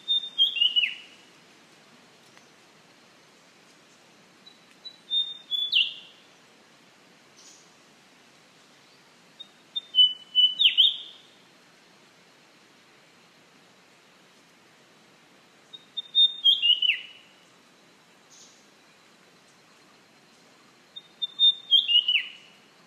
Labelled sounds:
Grey-bellied Tesia (Tesia cyaniventer)
- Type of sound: song